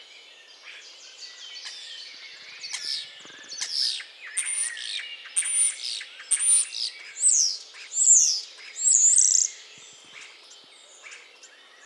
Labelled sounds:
Common Starling (Sturnus vulgaris)
- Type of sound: song
- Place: Chevroux, Broye-Vully, Vaud, Switzerland
- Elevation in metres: 440
- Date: 2021-05-14 09:00